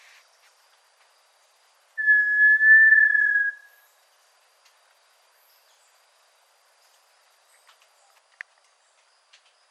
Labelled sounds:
Little Tinamou (Crypturellus soui)
- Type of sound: song
- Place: Aguas Verdes, San Martin, Peru
- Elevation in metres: 1100
- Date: 2015-06-24 06:30